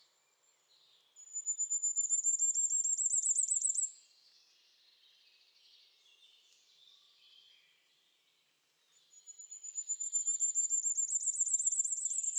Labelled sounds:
Common Firecrest (Regulus ignicapilla)
- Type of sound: song
- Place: Rochefort-en-Yvelines, Yvelines, Île-de-France, France
- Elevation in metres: 110
- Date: 2020-05-16 21:00